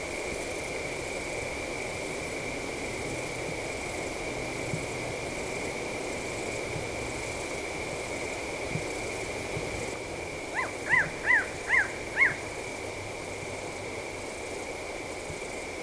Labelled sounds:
Northern Pygmy Owl (Glaucidium californicum)
- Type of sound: call